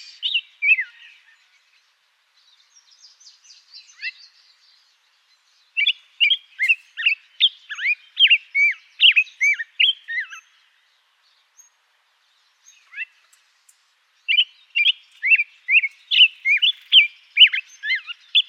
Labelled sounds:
Black-headed Grosbeak (Pheucticus melanocephalus)